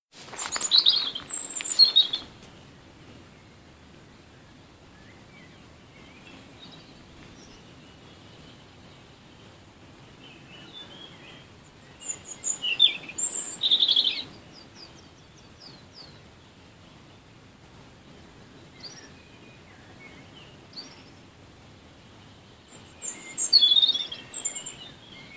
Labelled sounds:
European Robin (Erithacus rubecula)
- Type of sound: call
- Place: Sete Cidades, São Miguel, Açores, Portugal
- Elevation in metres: 260
- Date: 2016-07-11 13:30